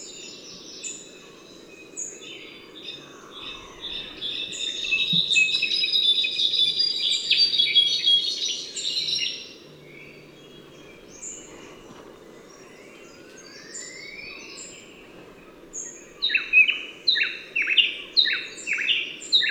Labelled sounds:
Brown-backed Solitaire (Myadestes occidentalis)
- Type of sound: song